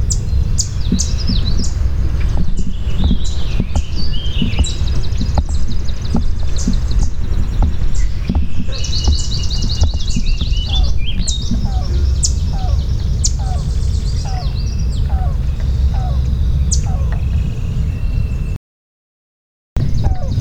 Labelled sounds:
Yellow-billed Cuckoo (Coccyzus americanus)